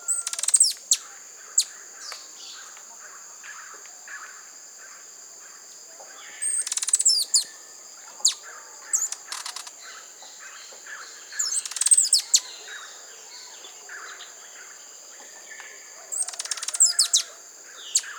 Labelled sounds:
Fiery Topaz (Topaza pyra)
- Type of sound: call